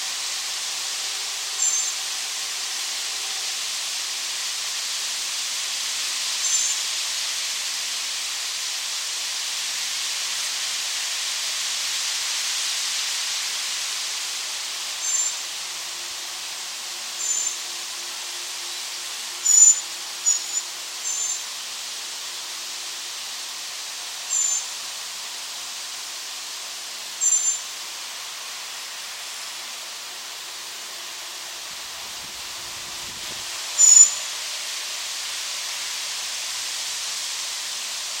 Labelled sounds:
Northern Mockingbird (Mimus polyglottos)
- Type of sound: call
- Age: juvenile
- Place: Croton, New York, United States
- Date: 2014-07-13 12:10